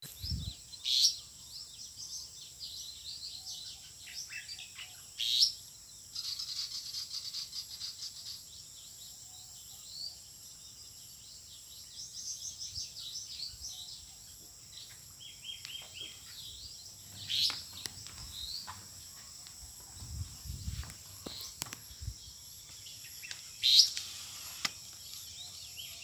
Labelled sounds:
Paperbark Flycatcher (Myiagra nana)
- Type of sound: call
- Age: adult
- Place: Fogg Dam, Litchfield Municipality, Northern Territory, Australia
- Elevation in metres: 10
- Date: 2022-02-12 07:22